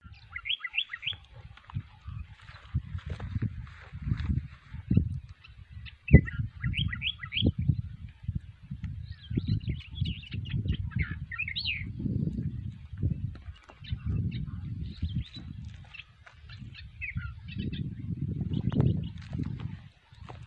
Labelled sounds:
Lesser Swamp Warbler (Acrocephalus gracilirostris)
- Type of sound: song
- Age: adult
- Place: Nanja dam, Monduli, Arusha Region, Tanzania
- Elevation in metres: 1400
- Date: 2020-08-19 4:13
- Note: bird singing on top of reeds